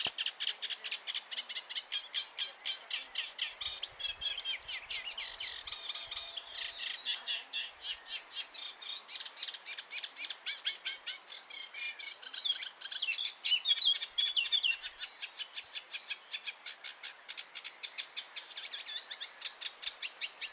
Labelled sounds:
Eurasian Reed Warbler (Acrocephalus scirpaceus)
- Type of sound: song
- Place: La Flèche, Sarthe, Pays de la Loire, France
- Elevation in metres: 30
- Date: 2020-05-15 15:00